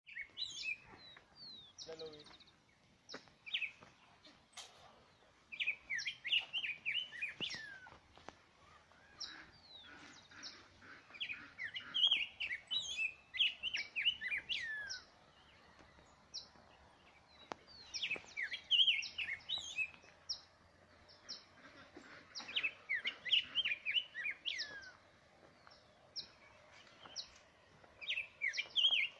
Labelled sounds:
Black-backed Grosbeak (Pheucticus aureoventris)
- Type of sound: song
- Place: Duitama, Boyacá, Colombia
- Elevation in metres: 2900
- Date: 2019-06-30 10:30